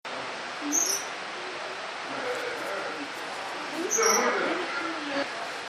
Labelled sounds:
Tropical Kingbird (Tyrannus melancholicus)
- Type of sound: song
- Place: Juiz de Fora, Minas Gerais, Brazil
- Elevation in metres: 800
- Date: 2011-09-18 15:30